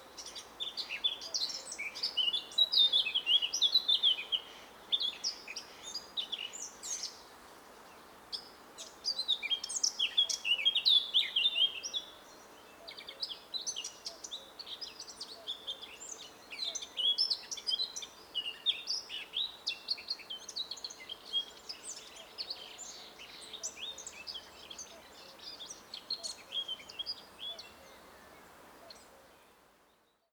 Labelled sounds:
Eurasian Blackcap (Sylvia atricapilla)
- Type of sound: song